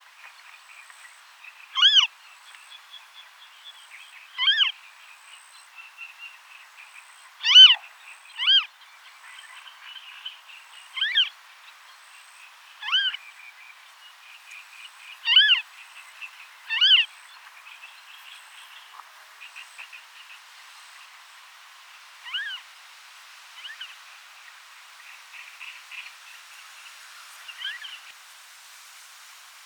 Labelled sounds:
Western Marsh Harrier (Circus aeruginosus)
- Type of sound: call
- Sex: female
- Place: Babadag, Județul Tulcea, Romania
- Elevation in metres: 10
- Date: 2014-06-28 14:30